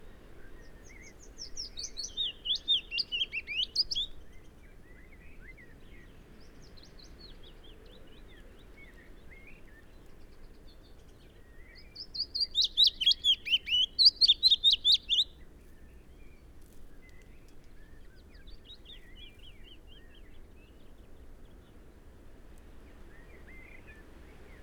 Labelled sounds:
Willow Warbler (Phylloscopus trochilus)
- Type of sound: song
- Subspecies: trochilus
- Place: Ryedale District (near Helperthorpe), North Yorkshire, England, United Kingdom
- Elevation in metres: 80
- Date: 2020-04-18 06:30